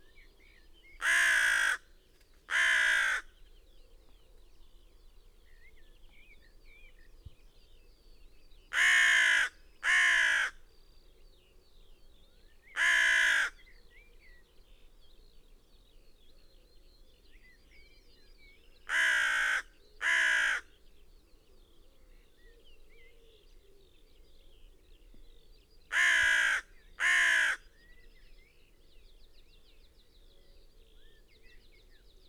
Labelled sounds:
Carrion Crow (Corvus corone)